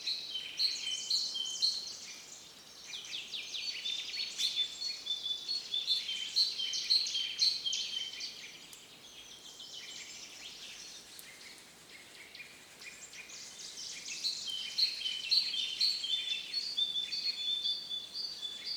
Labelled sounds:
Great Tit (Parus major)
- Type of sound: song